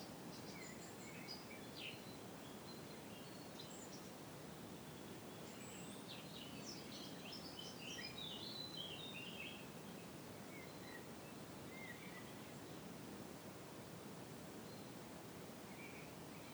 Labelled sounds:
Eurasian Blackcap (Sylvia atricapilla)
- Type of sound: song